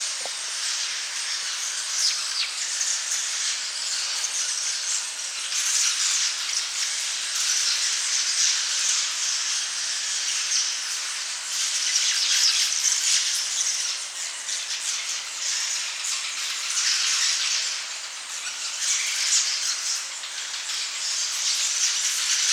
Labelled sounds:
Plume-toed Swiftlet (Collocalia affinis)
- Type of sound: alarm call, call, flight call
- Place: Colmar Tropicale, Malaysia
- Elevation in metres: 800
- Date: 2022-12-16 19:00